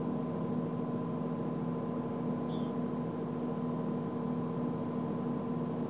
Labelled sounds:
Common Reed Bunting (Emberiza schoeniclus)
- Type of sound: flight call
- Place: Arnhem, Arnhem, Gelderland, Netherlands
- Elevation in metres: 10
- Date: 2017-10-09 02:08